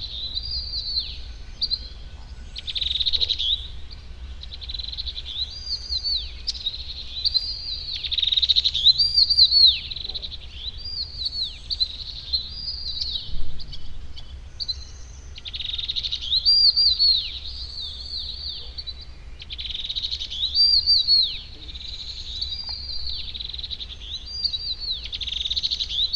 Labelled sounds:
Vinous-throated Parrotbill (Sinosuthora webbiana)
- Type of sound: song